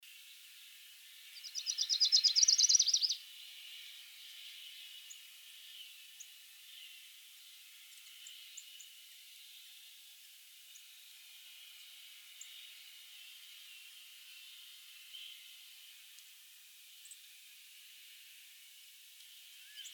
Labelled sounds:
Lucy's Warbler (Leiothlypis luciae)
- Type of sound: song
- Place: Madera Reserve, Green Valley, Pima County, Arizona, United States
- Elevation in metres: 900
- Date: 2018-04-17 08:19